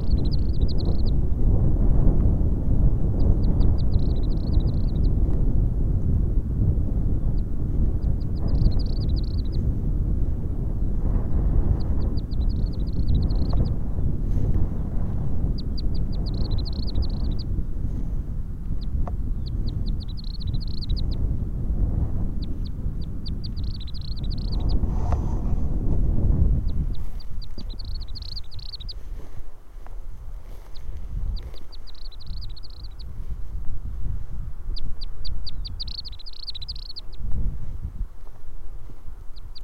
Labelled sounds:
Buff-winged Cinclodes (Cinclodes fuscus)
- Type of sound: song